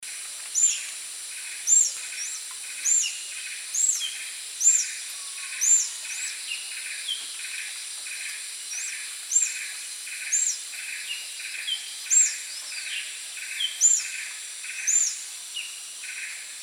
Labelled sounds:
Brown Barbet (Caloramphus fuliginosus)
- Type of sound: call
- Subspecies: tertius
- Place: Rainforest Discovery Center, Sepilok, Sabah, Borneo, Malaysia
- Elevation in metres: 20
- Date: 2019-03-16 10:38